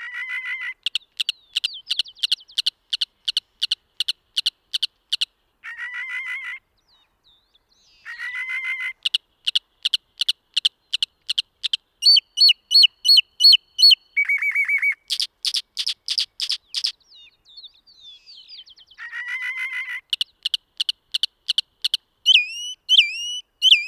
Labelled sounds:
Patagonian Mockingbird (Mimus patagonicus)
- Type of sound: song